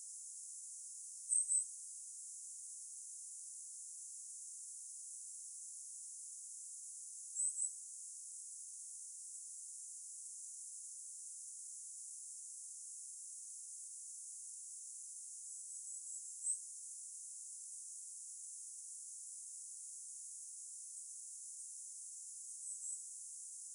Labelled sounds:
Goldcrest (Regulus regulus)
- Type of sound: call